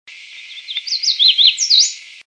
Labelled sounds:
Mangrove Warbler (Setophaga petechia)
- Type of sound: song
- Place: Celestun, Yucatan, Mexico